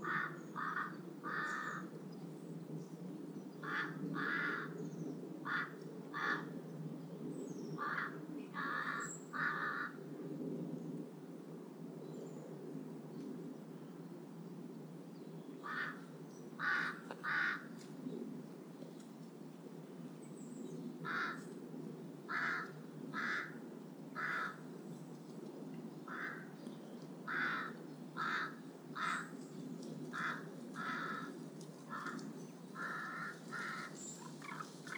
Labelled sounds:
Rook (Corvus frugilegus)